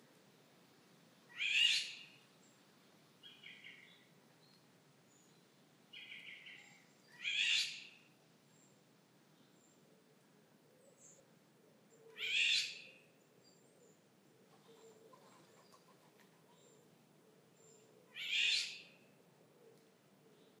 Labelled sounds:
Eurasian Golden Oriole (Oriolus oriolus)
- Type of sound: call
- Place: Oder-Spree (near Storkow (Mark)), Brandenburg, Germany
- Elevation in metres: 40
- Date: 2021-07-30 05:39